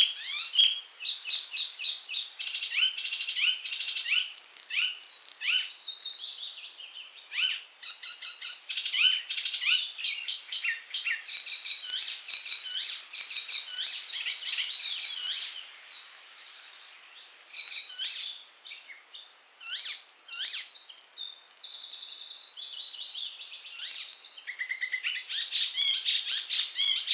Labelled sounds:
Icterine Warbler (Hippolais icterina)